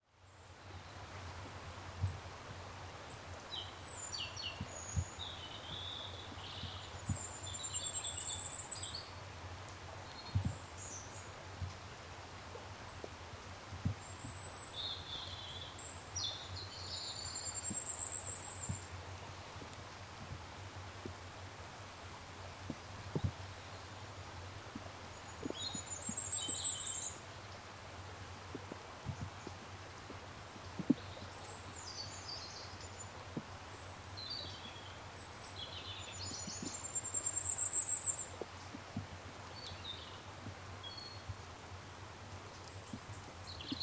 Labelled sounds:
Common Firecrest (Regulus ignicapilla)
- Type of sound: song
- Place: Alvega e Concavada (near Concavada), Abrantes, Santarém, Portugal
- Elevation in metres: 60
- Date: 2021-02-02 06:00